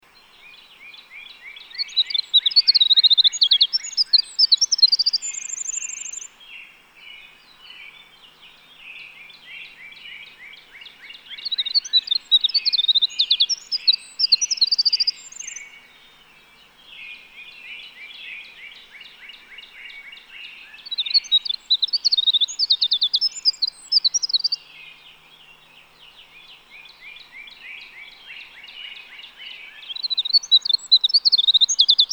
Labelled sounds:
Winter Wren (Troglodytes hiemalis)
- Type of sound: song
- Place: West Chicago, DuPage County, Illinois, United States
- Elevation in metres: 240
- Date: 2020-05-06 05:21